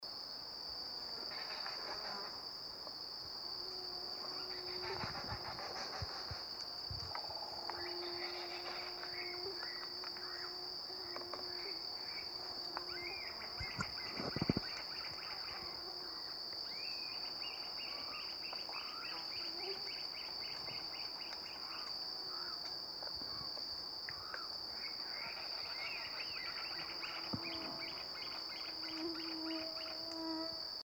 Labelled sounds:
Buff-bellied Puffbird (Notharchus swainsoni)
- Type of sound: call, song
- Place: Bolles-kue, RN Bosque Mbaracayú, Canindeyú, Paraguay
- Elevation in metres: 200
- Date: 1996-06-18 06:30
- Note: grabación en condiciones naturales